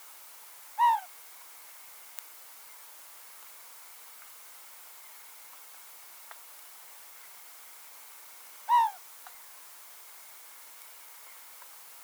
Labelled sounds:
Long-whiskered Owlet (Xenoglaux loweryi)
- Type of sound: song